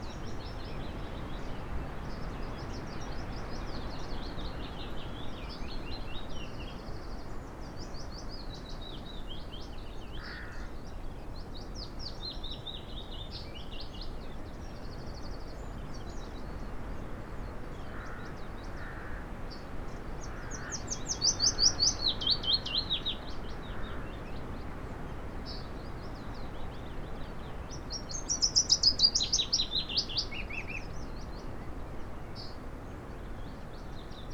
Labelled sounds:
Willow Warbler (Phylloscopus trochilus)
- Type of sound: song